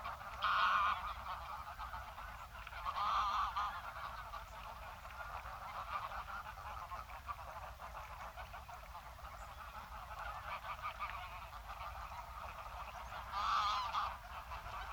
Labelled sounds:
Greylag Goose (Anser anser)